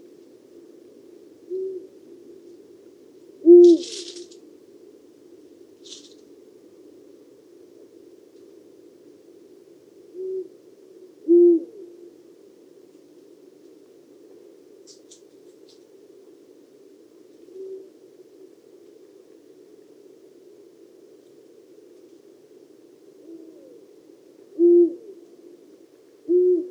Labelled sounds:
Eurasian Eagle-Owl (Bubo bubo)
- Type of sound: song